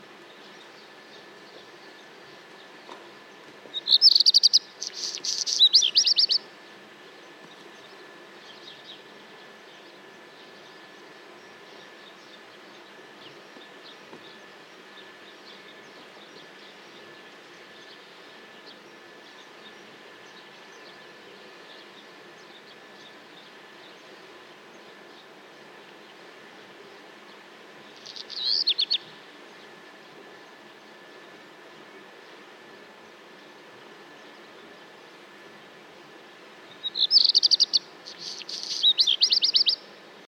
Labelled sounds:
Common Redstart (Phoenicurus phoenicurus)
- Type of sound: song